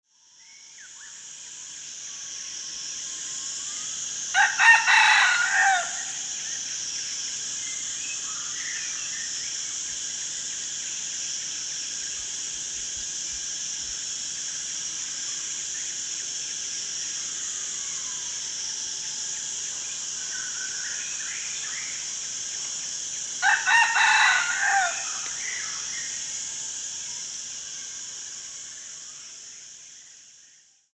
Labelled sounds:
Red Junglefowl (Gallus gallus)
- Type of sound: song
- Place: Cat Tien National Park, Cochinchina, Vietnam
- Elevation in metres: 370